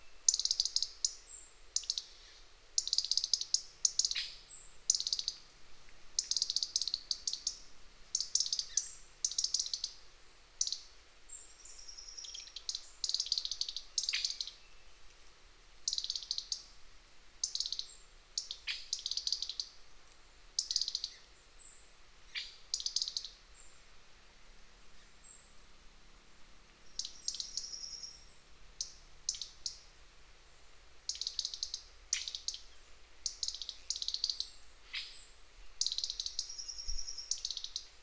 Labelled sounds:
European Robin (Erithacus rubecula)
- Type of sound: call
- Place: Galez, Hautes-Pyrénées, Occitanie, France
- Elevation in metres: 480
- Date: 2020-07-19 08:52